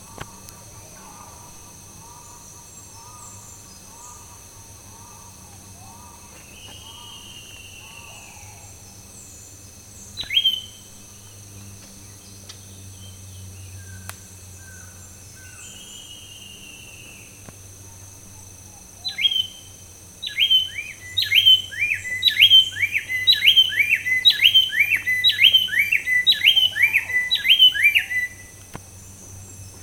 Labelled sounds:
Stripe-breasted Wren (Cantorchilus thoracicus)
- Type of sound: song
- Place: La Selva Biological Station, Costa Rica
- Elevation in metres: 50
- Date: 2018-03-12 10:30